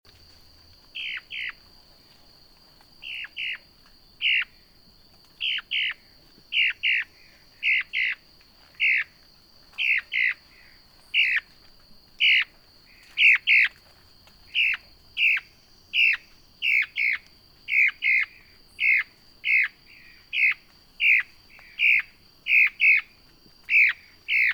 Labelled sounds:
Parker's Antbird (Cercomacroides parkeri)
- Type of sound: call
- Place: RNA Arrierito Antioqueño, Anorí, Antioquia, Colombia
- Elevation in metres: 1700
- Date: 2011-06-17 11:00
- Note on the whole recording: natural vocalization; calls from a pair of birds leading around an older fledgling